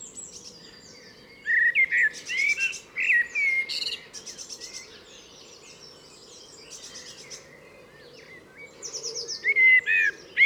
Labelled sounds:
Common Blackbird (Turdus merula)
- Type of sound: song
- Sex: male
- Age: adult
- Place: Mill Meadows, Billericay (near Billericay), Essex, England, United Kingdom
- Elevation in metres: 70
- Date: 2024-04-21 06:30
- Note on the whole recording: Singing from the top of a tree at the edge of the nature reserve, adjacent to housing